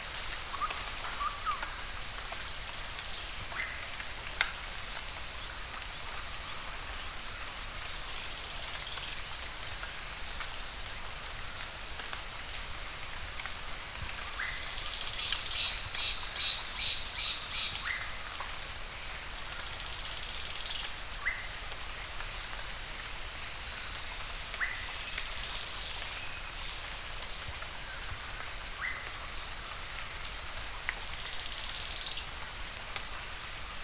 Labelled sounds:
Olive Spinetail (Cranioleuca obsoleta)
- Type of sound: song
- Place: Intervales National Park, Sao Paulo, Brazil
- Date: 2004-08-06 06:45
- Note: ID certainty 100%. (Archiv. tape 331 side B track 22 seq. A)